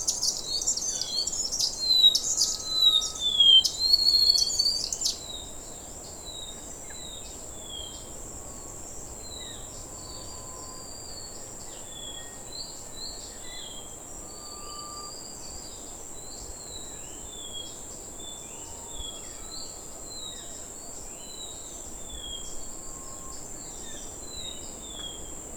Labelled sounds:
Giant White-eye (Megazosterops palauensis)
- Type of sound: song